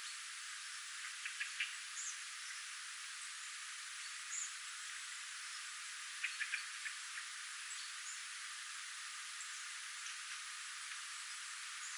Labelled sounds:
Hawfinch (Coccothraustes coccothraustes)
- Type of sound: call